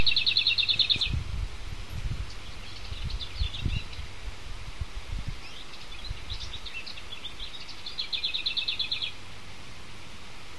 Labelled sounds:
Lesser Whitethroat (Curruca curruca)
- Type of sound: song
- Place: Herk-de-Stad, Limburg, Flanders, Belgium
- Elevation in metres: 20
- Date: 2014-06-21 17:00